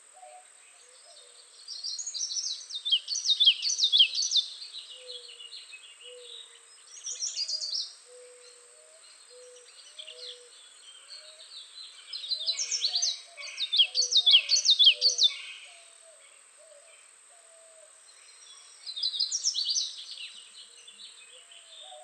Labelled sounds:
Common Yellowthroat (Geothlypis trichas)
- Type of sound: song